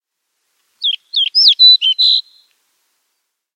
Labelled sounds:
Snow Bunting (Plectrophenax nivalis)
- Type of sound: song
- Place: Geatnjajavri, Finnmark, Varanger penisula, Norway
- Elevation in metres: 260
- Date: 2018-06-05 04:00